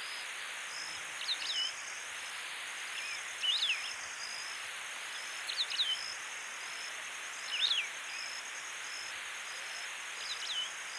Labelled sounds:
Wedge-tailed Grass Finch (Emberizoides herbicola)
- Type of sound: song